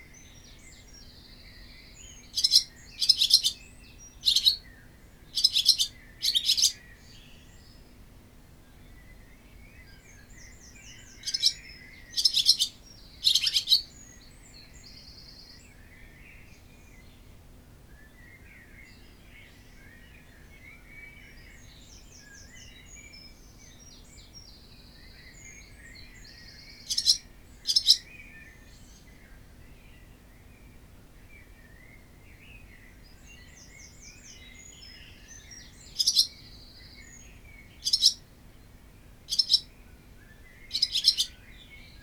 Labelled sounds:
Barn Swallow (Hirundo rustica)
- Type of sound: song